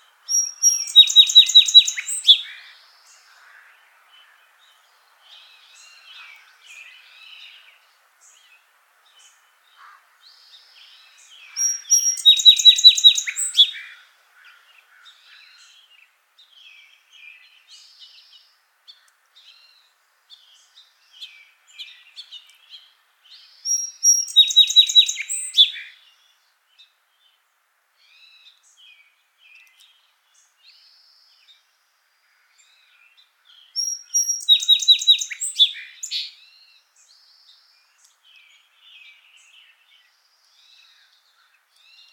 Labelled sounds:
Song Sparrow (Melospiza melodia)
- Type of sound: song